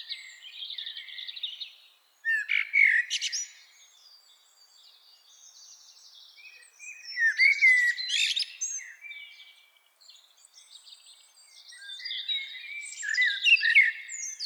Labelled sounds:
Common Blackbird (Turdus merula)
- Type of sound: dawn song